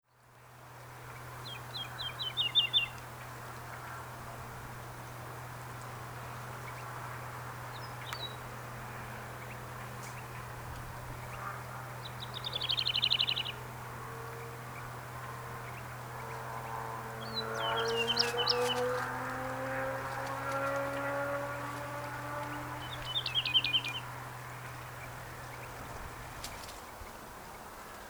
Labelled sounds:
Woodlark (Lullula arborea)
- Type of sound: song
- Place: Naturpark Stromberg-Heuchelberg, Baden-Württemberg, Germany
- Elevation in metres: 300
- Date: 2015-03-28
- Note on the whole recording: Perched on metal pole (height about 1,70 m) in vineyard. A busy saturday with lots of man-made noise. Noon. First of 3 recordings